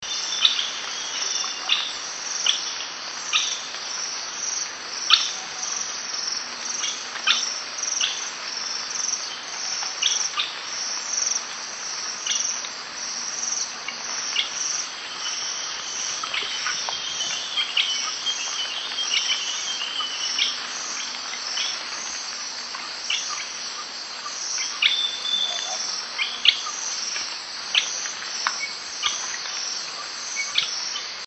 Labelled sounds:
Red-chested Goshawk (Accipiter toussenelii)
- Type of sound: flight call
- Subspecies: macroscelides
- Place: Bobiri Butterfly Reserve, Ghana
- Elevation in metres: 240
- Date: 2016-04-15